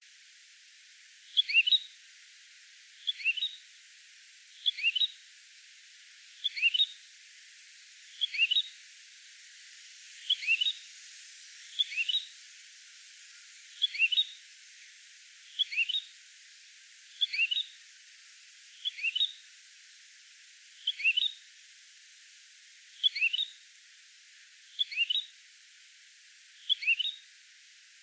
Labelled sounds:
Woodlark (Lullula arborea)
- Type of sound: call
- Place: Baarn, Baarn, Utrecht, Netherlands
- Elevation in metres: 0
- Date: 2011-06-29 12:00